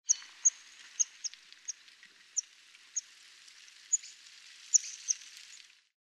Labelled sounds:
Mouse-colored Penduline Tit (Anthoscopus musculus)
- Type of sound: call
- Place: Awash National Park, Ethiopia
- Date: 2015-12-06 7:00